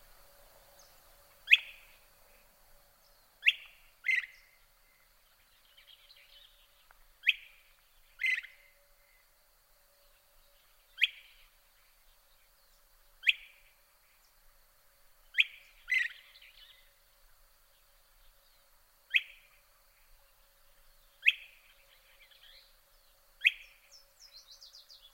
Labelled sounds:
Brown-crested Flycatcher (Myiarchus tyrannulus)
- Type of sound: call
- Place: Burro Creek, 58 mi NW Wickenburg, Arizona, United States
- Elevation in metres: 595
- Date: 2007-07-05 06:08